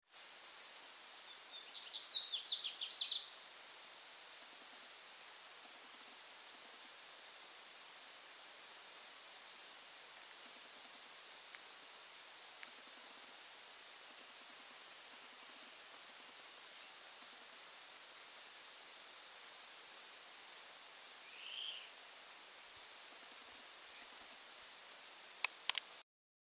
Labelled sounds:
Yellow-bellied Seedeater (Sporophila nigricollis)
- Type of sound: song
- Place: Belo Oriente, Minas Gerais, Brazil
- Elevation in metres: 260
- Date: 2014-04-09 10:00